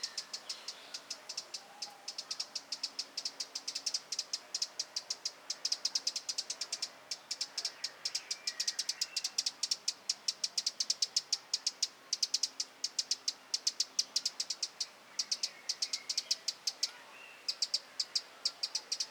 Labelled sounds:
Eurasian Wren (Troglodytes troglodytes)
- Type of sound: call